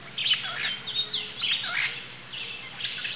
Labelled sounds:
Red-lored Amazon (Amazona autumnalis)
- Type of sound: call
- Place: El Naranjo area, San Luis Potosí, Mexico
- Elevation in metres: 200
- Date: 2000-06-06 06:00
- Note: ID certainty 100%. (Archiv. tape 104 side A track 51 seq. A)